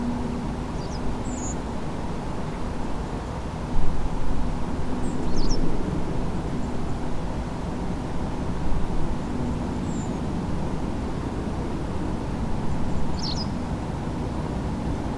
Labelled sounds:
White Wagtail (Motacilla alba)
- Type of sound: flight call
- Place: Great Britain (near Hemel Hempstead), Hertfordshire, England, United Kingdom
- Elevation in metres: 100
- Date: 2020-10-15 07:05
- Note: Recorded on a Tascam DR-05X recorder